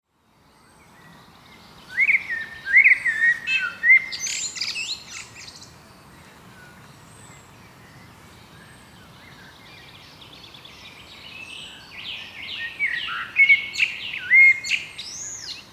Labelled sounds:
Common Blackbird (Turdus merula)
- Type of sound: song
- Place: Naturpark Stromberg-Heuchelberg, Baden-Württemberg, Germany
- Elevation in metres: 380
- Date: 2015-06-10
- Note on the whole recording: Hidden in brush. Several strophes with imitations of Great Tit (Parus major) song (4:49, 6:46, and 6:57). Mixed forest, evening